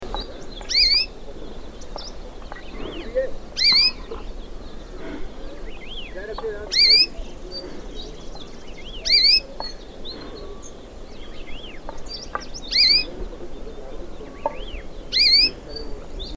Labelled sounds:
Pink-browed Rosefinch (Carpodacus rodochroa)
- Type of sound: song
- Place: Tungnath, India
- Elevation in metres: 3600
- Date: 2016-04-09 07:00